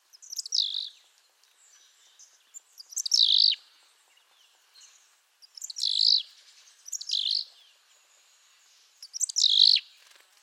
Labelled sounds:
Mexican Chickadee (Poecile sclateri)